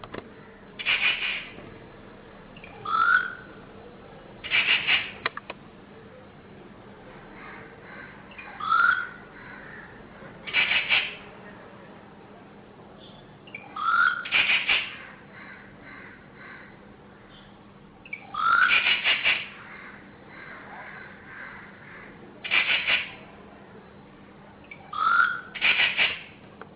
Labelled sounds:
Rufous Treepie (Dendrocitta vagabunda)
- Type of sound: call
- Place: New Delhi, South East Delhi, Delhi, India
- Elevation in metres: 220
- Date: 2018-01-09 16:00